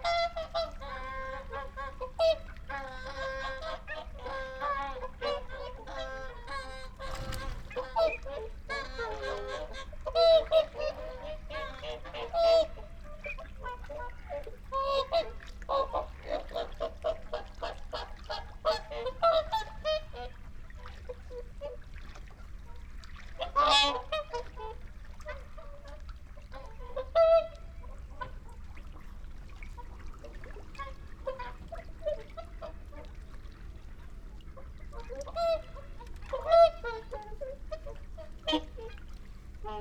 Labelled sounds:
Whooper Swan (Cygnus cygnus)